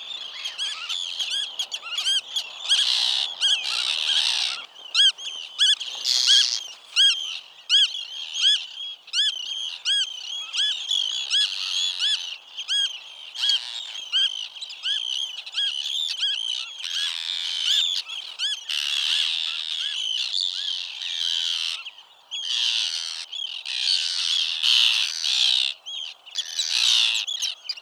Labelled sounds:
Arctic Tern (Sterna paradisaea)